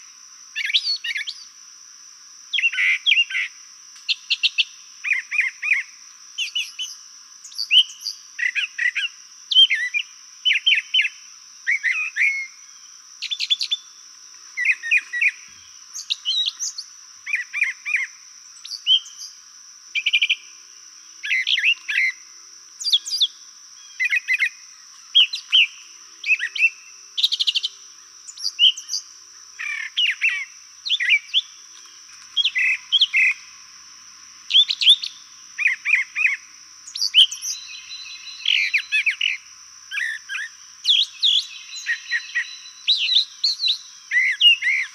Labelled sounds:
Brown Thrasher (Toxostoma rufum)
- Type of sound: song